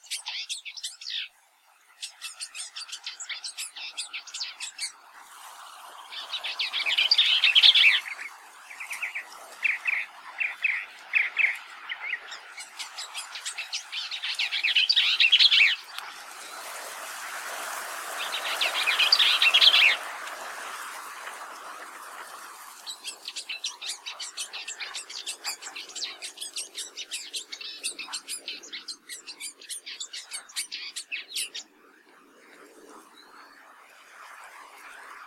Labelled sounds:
Bell's Vireo (Vireo bellii)
- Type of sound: song